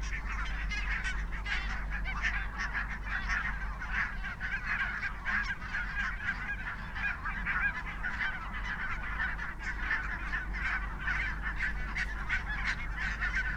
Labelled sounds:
Barnacle Goose (Branta leucopsis)